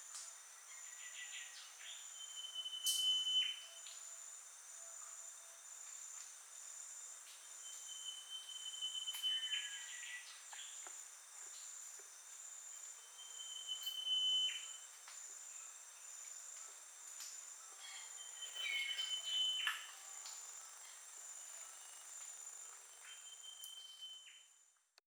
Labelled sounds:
Mangrove Whistler (Pachycephala cinerea)
- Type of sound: subsong